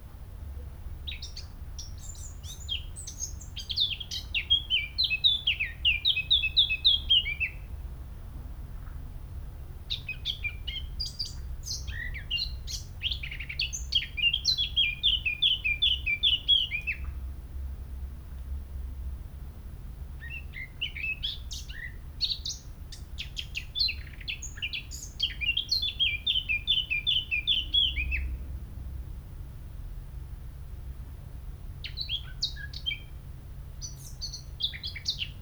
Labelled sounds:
Eurasian Blackcap (Sylvia atricapilla)
- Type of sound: song